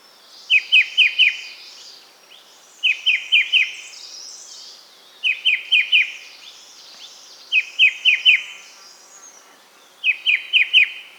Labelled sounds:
Blyth's Shrike-babbler (Pteruthius aeralatus)
- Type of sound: song